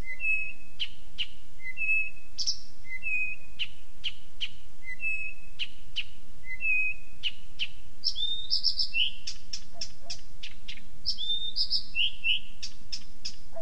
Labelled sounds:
Blyth's Reed Warbler (Acrocephalus dumetorum)
- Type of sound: song